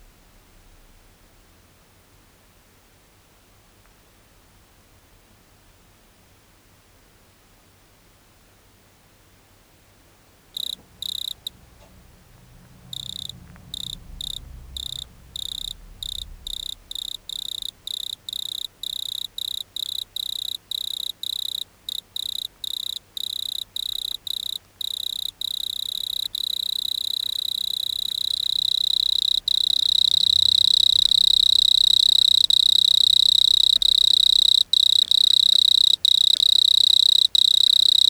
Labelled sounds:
Wood Cricket (Nemobius sylvestris)
- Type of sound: courtship song